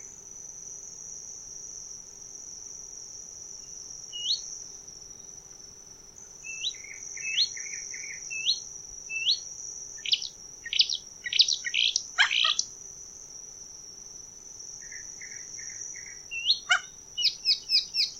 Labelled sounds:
Marsh Warbler (Acrocephalus palustris)
- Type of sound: song